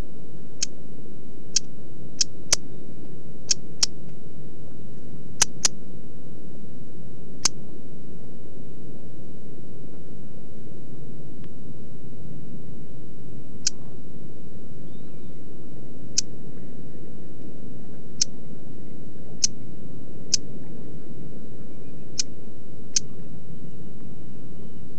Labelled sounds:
Sedge Warbler (Acrocephalus schoenobaenus)
- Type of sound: call